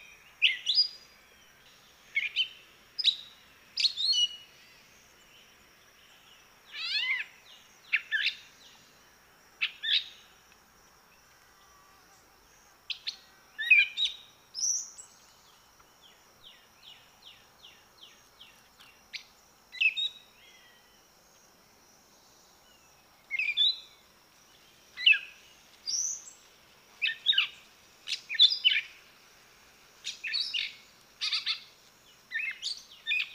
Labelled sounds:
Grey Catbird (Dumetella carolinensis)